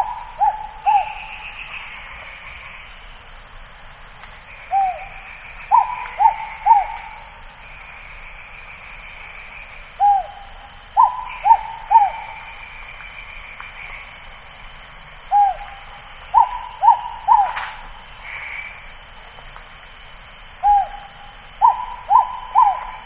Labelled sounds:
Luzon Hawk-Owl (Ninox philippensis)